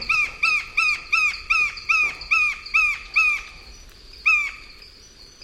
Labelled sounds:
Henst's Goshawk (Accipiter henstii)
- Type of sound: call
- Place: Vohiparara trail, Ranomafana NP, Fianarantsoa Prov., Madagascar
- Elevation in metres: 1100
- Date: 2017-11-30 15:30